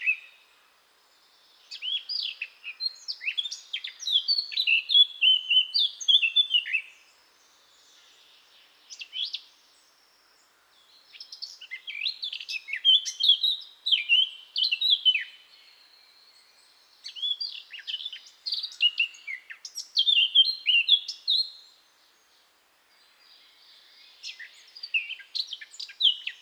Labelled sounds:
Eurasian Blackcap (Sylvia atricapilla)
- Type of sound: song